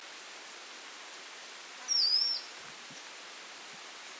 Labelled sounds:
Greenish Elaenia (Myiopagis viridicata)
- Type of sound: call
- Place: Cañón Cieneguilla, Alamos, Sonora, Mexico
- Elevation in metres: 550
- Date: 2013-12-14 08:20